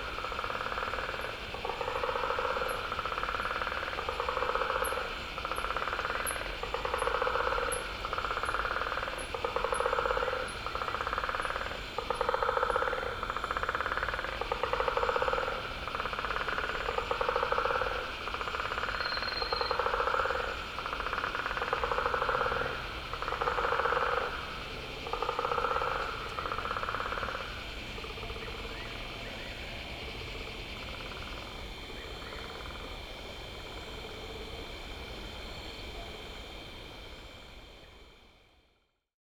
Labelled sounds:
Guttural Toad (Sclerophrys gutturalis)
- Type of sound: advertisement call